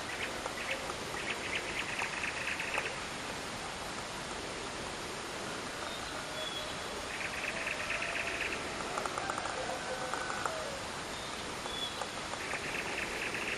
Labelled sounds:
Thrush Nightingale (Luscinia luscinia)
- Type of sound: song